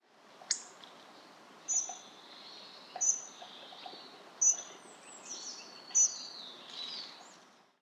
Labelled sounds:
Hawfinch (Coccothraustes coccothraustes)
- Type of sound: call
- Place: Baggböle, Umeå, Västerbottens län, Sweden
- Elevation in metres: 10
- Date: 2022-03-07 09:00